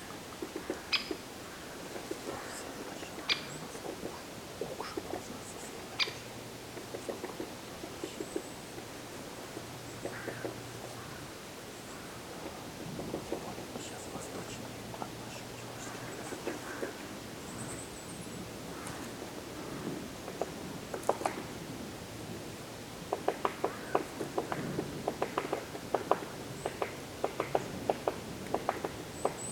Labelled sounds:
Black Woodpecker (Dryocopus martius)
- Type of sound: call